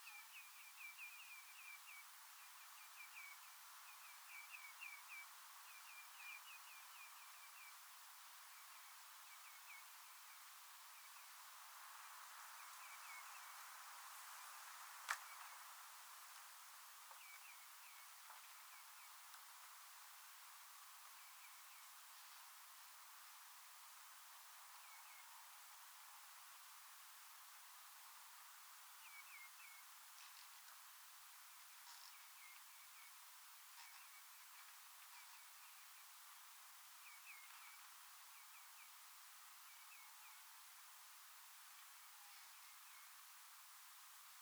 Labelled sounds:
Common Greenshank (Tringa nebularia)